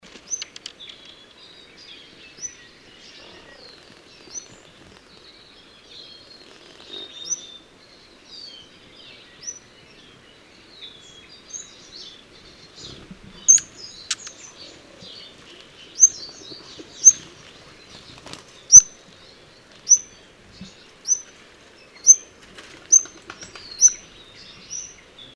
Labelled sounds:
Blue-throated Mountaingem (Lampornis clemenciae)
- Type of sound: call
- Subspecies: bessophilus
- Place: Portal, Arizona, United States
- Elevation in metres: 1400
- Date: 2015-06-15 06:25
- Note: interaction between male Blue-throateds, with some hard sounds right at the start after 0:00.3 (I'm not sure how those are made) and an interaction rasp after 0:14 along with a number of typical high seeps